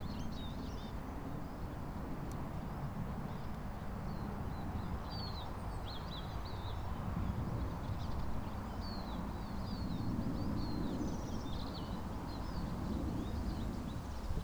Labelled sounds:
Eurasian Siskin (Spinus spinus)
- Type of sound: call
- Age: adult
- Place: Mata da Machada, Portugal
- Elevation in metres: 10
- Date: 2023-03-17 15:42